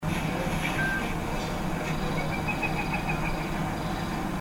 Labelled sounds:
Spot-flanked Gallinule (Porphyriops melanops)
- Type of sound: song
- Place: Humedal Jaboque, ciudad de Bogota, Colombia
- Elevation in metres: 2600
- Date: 2011-12-05 08:00